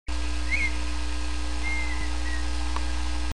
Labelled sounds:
Red-winged Tinamou (Rhynchotus rufescens)
- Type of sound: song
- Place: Guadalupe, Sirinhaém - Pernambuco, Brazil
- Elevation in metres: 0
- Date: 2006-04-16 08:56